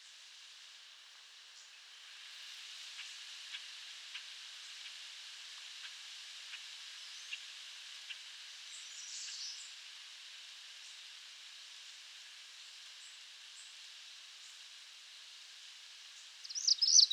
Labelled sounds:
Northern Parula (Setophaga americana)
- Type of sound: song